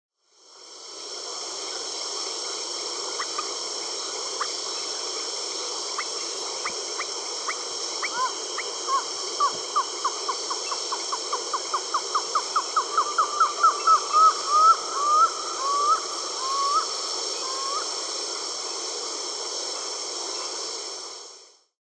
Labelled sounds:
Slaty-backed Forest Falcon (Micrastur mirandollei)
- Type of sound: song
- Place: Mozeskreek area, W Suriname, Suriname
- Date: 2014-03-09 19:00